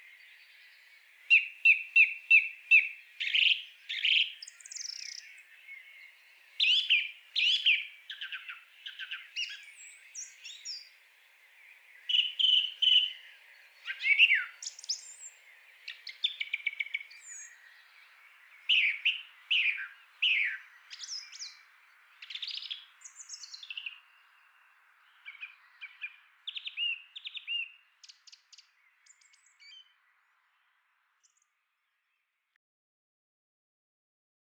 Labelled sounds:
Song Thrush (Turdus philomelos)
- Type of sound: song